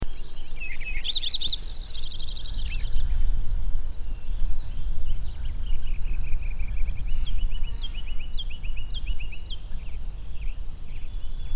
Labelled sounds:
Lincoln's Sparrow (Melospiza lincolnii)
- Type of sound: song
- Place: Calico Trailhead, San Juan NF, Dolores County, Colorado, United States
- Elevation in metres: 3100
- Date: 2016-06-29 08:26